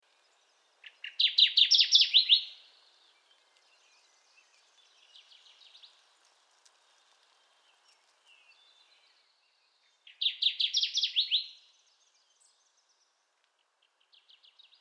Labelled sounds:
Kirtland's Warbler (Setophaga kirtlandii)
- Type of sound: song
- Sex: male
- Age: adult
- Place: South Staley Lake Road, Crawford County, Michigan, United States
- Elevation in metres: 360
- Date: 2023-05-20 06:40
- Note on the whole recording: in short Jack Pines; interval altered at 3:36 and 7:01; when seen, on top of a 3 m leafless sapling amidst 2 -3 m Jack Pines; best after 1:53